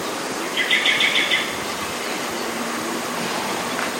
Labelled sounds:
Indian Blackbird (Turdus simillimus)
- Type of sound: call
- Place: Valvan Dam, Lonavala, India
- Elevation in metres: 600
- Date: 2011-04-07 18:41
- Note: One call